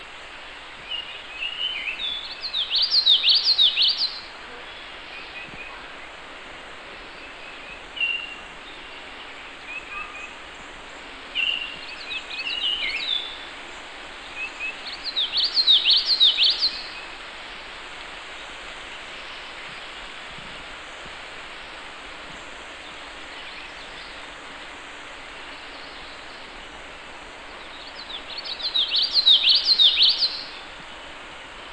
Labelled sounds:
Common Yellowthroat (Geothlypis trichas)
- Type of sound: song
- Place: Sequoyah NWR, OK, United States
- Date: 1998-04-10 07:00
- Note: ID certainty 100%. (Archiv. tape 72 side B track 14 seq. A)